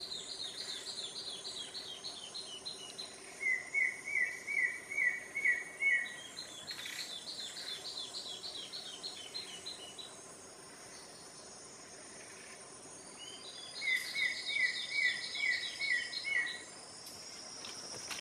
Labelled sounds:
Spot-backed Antbird (Hylophylax naevius)
- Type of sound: song
- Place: Laguna Pelegrino, Caquetà, Colombia
- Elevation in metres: 180
- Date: 2017-03-21 12:10